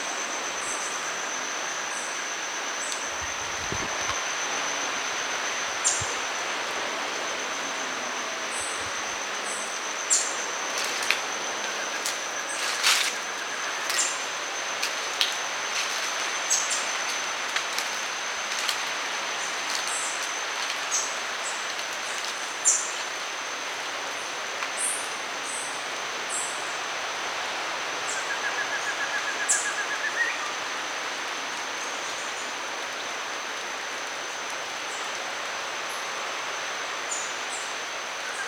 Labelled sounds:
Black-crowned Antshrike (Thamnophilus atrinucha)
- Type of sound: song